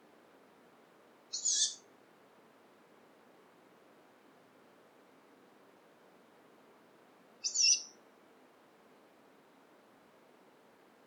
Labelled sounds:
Tawny Owl (Strix aluco)
- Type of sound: begging call